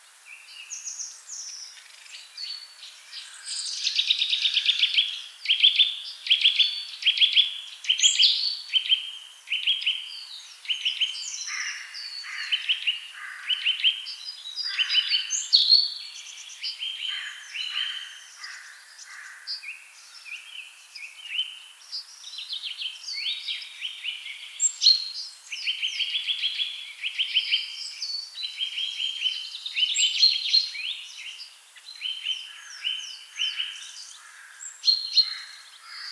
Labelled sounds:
Eurasian Nuthatch (Sitta europaea)
- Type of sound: call
- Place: Hagenheim Wald N, Bavaria (near Hofstetten), Landsberg/L. Oberbayern, Bayern, Germany
- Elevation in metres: 700
- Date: 2021-03-07 09:06